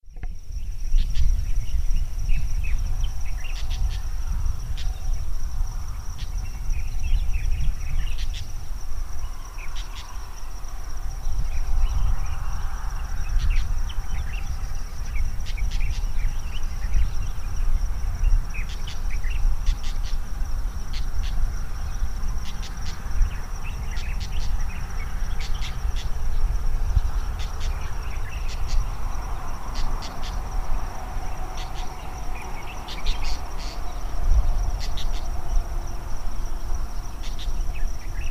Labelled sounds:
Red-tailed Wheatear (Oenanthe chrysopygia)
- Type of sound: call, song
- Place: Al Batinah North Governorate, Oman
- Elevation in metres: 480
- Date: 2014-10-03 06:00
- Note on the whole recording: Calling at dawn from stones on wadi floor with some song phrases from 0:41. Several birds present in the wadi during my visit; individuals were seen several times being chased by the resident Hume's Wheatears. Red-tailed Wheatear is a wintering species in northern Oman and these birds had probably arrived very recently (within the past day or two) and were trying to set up feeding territories